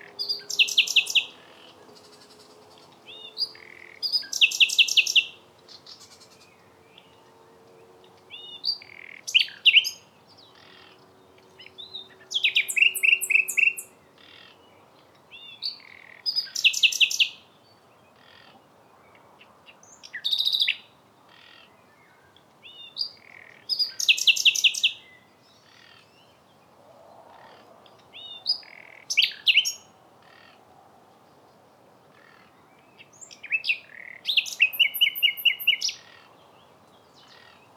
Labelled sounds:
Common Nightingale (Luscinia megarhynchos)
- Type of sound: song